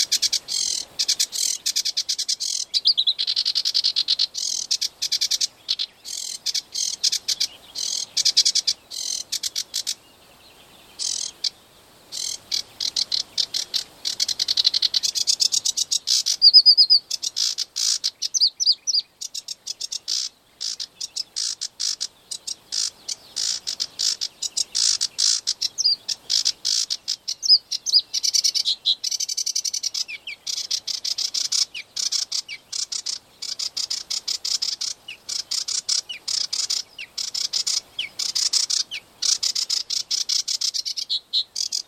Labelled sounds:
Sedge Warbler (Acrocephalus schoenobaenus)
- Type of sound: song